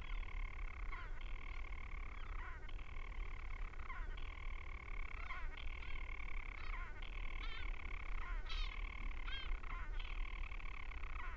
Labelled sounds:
European Storm Petrel (Hydrobates pelagicus)
- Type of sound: song